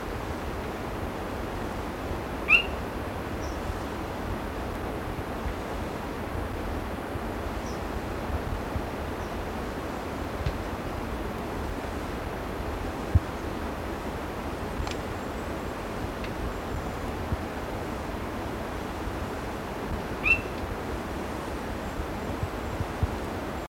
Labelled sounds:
Long-tailed Tapaculo (Scytalopus micropterus)
- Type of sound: call